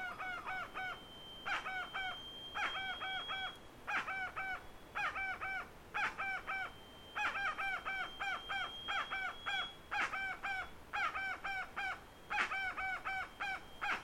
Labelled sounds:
Dusky-legged Guan (Penelope obscura)
- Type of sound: alarm call